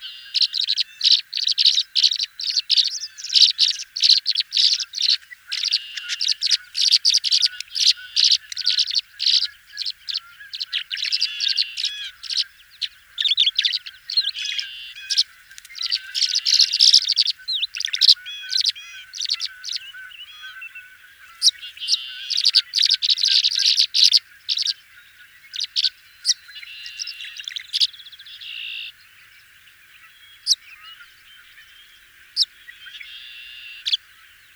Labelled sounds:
Tree Swallow (Tachycineta bicolor)
- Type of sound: song